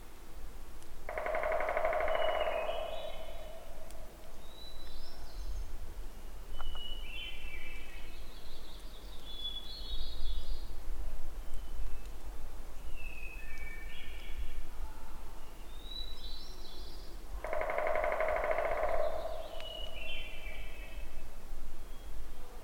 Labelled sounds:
American Three-toed Woodpecker (Picoides dorsalis)
- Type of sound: drumming